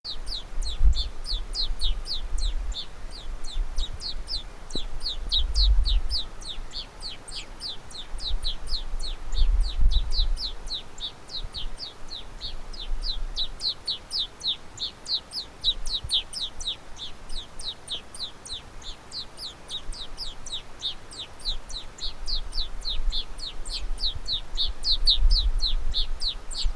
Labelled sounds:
Brandt's Mountain Finch (Leucosticte brandti)
- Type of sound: call
- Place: Yushu, Qinghai Sheng, China
- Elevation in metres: 4400
- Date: 2018-07-02 14:30